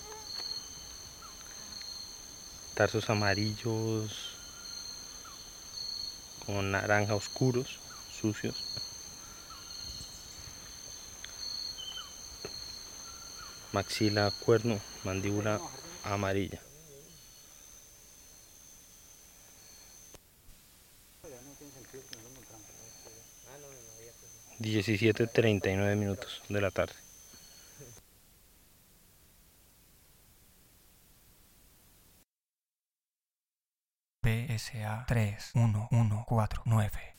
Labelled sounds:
Cinereous Tinamou (Crypturellus cinereus)
- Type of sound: song